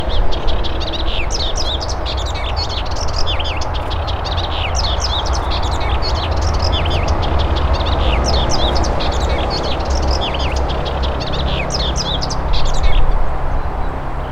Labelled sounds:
Melodious Warbler (Hippolais polyglotta)
- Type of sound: song
- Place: Gent, Oost-Vlaanderen, Vlaanderen, Belgium
- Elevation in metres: 10
- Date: 2017-06-23 09:00